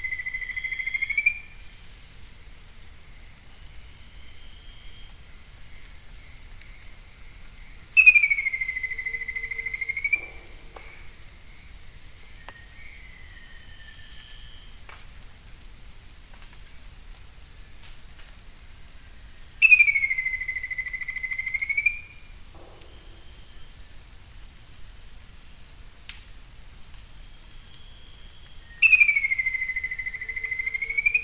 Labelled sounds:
Rufous-capped Antthrush (Formicarius colma)